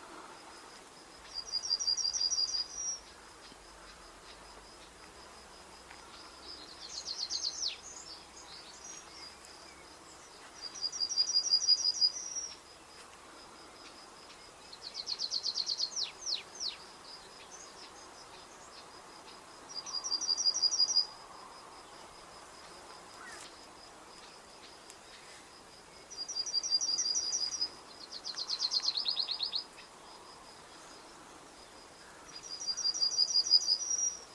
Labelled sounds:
Yellowhammer (Emberiza citrinella)
- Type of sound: song